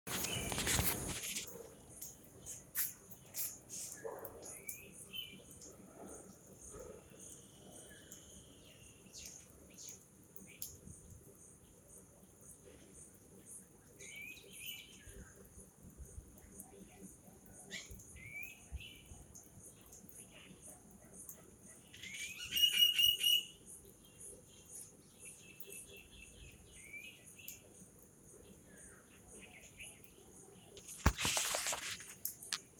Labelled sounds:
Indian Pitta (Pitta brachyura)
- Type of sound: call
- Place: Bolpur, Birbhum, West Bengal, India
- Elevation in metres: 60
- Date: 2017-06-03 7:27